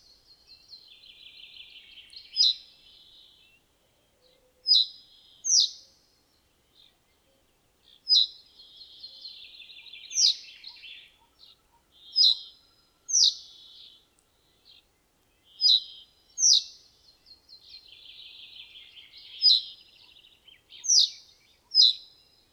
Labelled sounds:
Common Reed Bunting (Emberiza schoeniclus)
- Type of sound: song